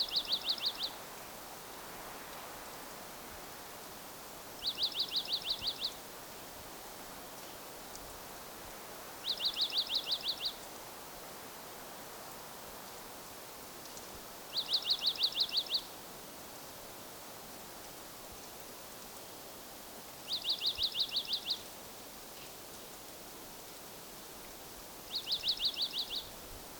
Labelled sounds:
Dark-eyed Junco (Junco hyemalis)
- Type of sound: song